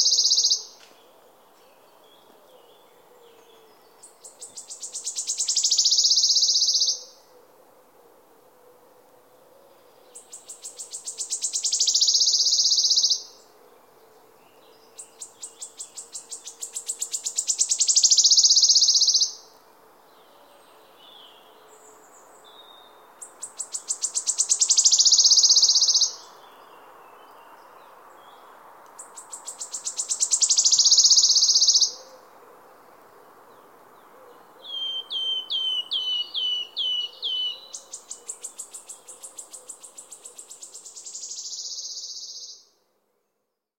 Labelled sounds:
Wood Warbler (Phylloscopus sibilatrix)
- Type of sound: song